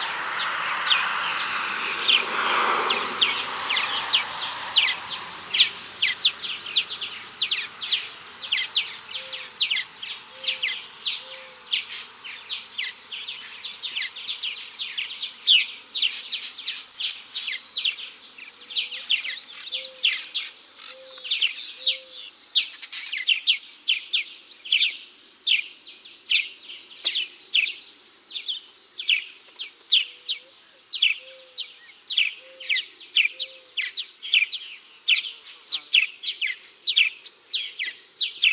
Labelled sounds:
Purple Martin (Progne subis)
- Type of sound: song